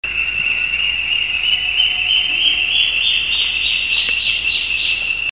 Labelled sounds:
Wing-banded Antbird (Myrmornis torquata)
- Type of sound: song?
- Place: Bakhuys mountains, Suriname
- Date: 2006-05-03